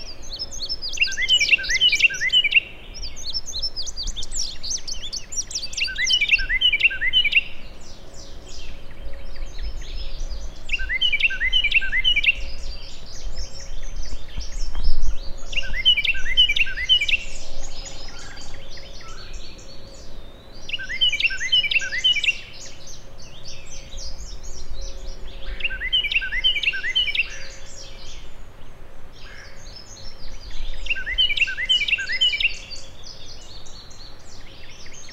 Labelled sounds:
Carolina Wren (Thryothorus ludovicianus)
- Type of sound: song